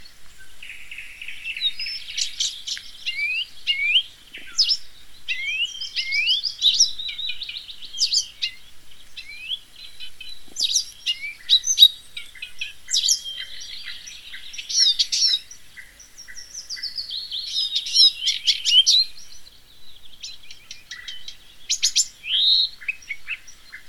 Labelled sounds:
Blyth's Reed Warbler (Acrocephalus dumetorum)
- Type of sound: imitation, song, mimicry/imitation
- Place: Lappeenranta, South Karelia, Finland
- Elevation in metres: 10
- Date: 2020-05-11 6:05